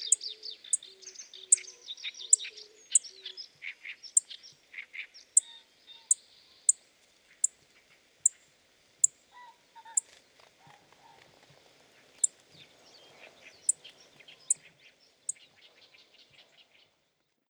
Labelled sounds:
Black-faced Bunting (Emberiza spodocephala)
- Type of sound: alarm call